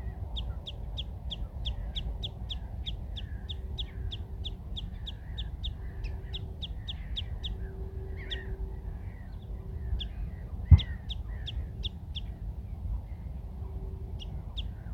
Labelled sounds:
Wood Sandpiper (Tringa glareola)
- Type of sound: alarm call